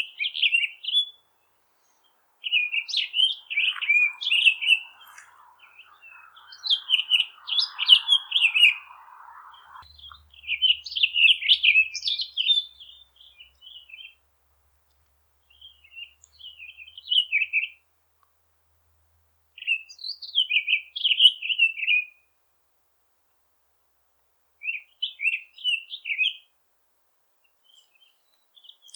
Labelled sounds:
Townsend's Solitaire (Myadestes townsendi)
- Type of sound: song